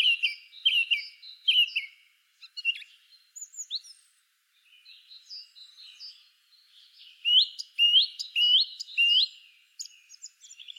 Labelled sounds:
Song Thrush (Turdus philomelos)
- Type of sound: song